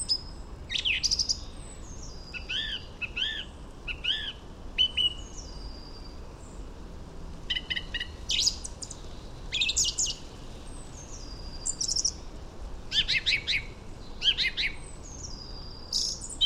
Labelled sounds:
Song Thrush (Turdus philomelos)
- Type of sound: song